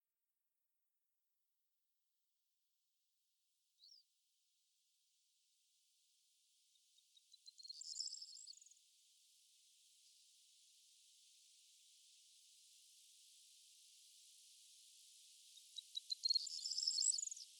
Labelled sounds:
Corn Bunting (Emberiza calandra)
- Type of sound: song
- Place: Chioggia, Città Metropolitana di Venezia, Veneto, Italy
- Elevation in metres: 0
- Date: 2018-06-28 08:30